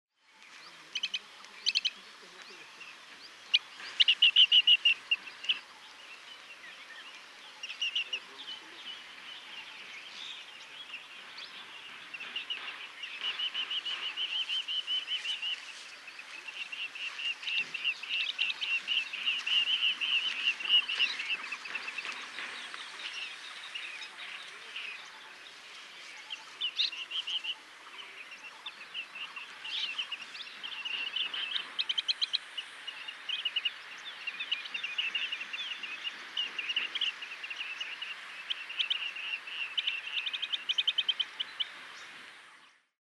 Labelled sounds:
Chestnut-headed Bee-eater (Merops leschenaulti)